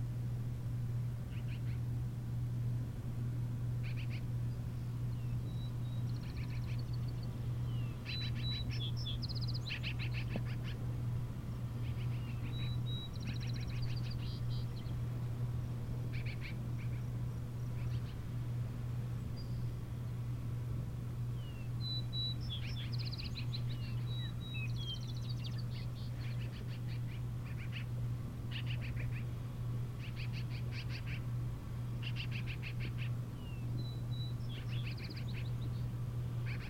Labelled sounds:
Black-billed Magpie (Pica hudsonia)
- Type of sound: call